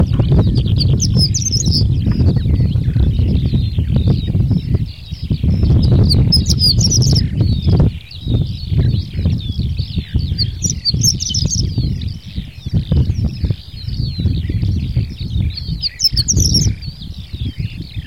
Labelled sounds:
Horned Lark (Eremophila alpestris)
- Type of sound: song
- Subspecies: penicillata
- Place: Aragatsotn, Armenia
- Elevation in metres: 2700
- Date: 2014-05-24 15:00